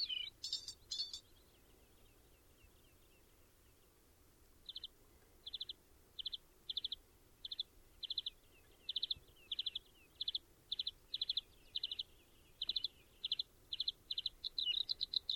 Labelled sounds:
Bluethroat (Luscinia svecica)
- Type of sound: song